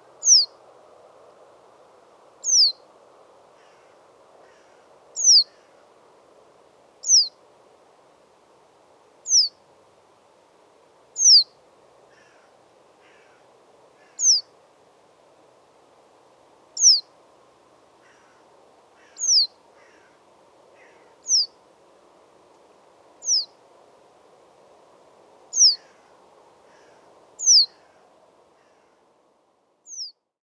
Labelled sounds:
Common Reed Bunting (Emberiza schoeniclus)
- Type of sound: call